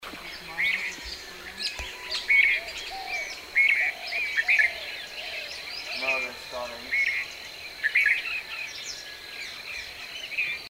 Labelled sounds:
Red-vented Bulbul (Pycnonotus cafer)
- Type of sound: call
- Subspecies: bengalensis
- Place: Tea plantation, Golaghat, Assam, India
- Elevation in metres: 80
- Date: 2012-11-24 10:30